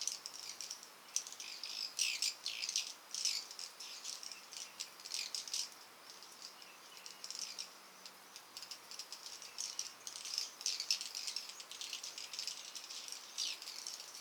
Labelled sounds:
Mascarene Swiftlet (Aerodramus francicus)